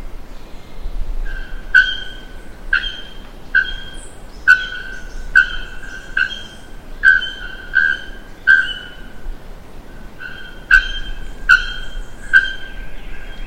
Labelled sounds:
Bare-throated Bellbird (Procnias nudicollis)
- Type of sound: song